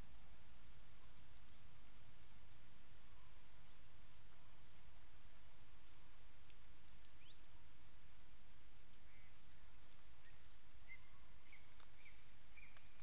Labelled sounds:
Greater Spotted Eagle (Clanga clanga)